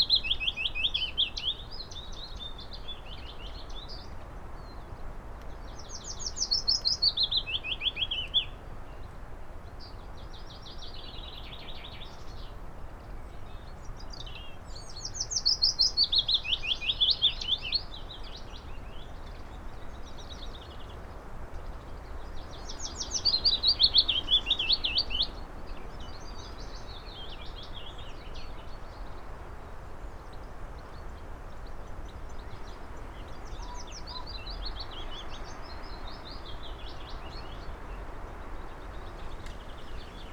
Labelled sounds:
Willow Warbler (Phylloscopus trochilus)
- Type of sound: song